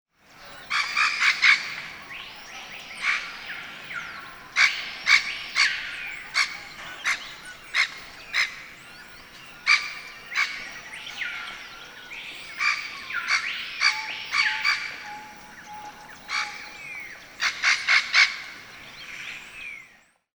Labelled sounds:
Curl-crested Aracari (Pteroglossus beauharnaisii)
- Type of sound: call
- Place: Cristalino Jungle Lodge, MT, Brazil
- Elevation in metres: 200
- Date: 2011-08-12 7:15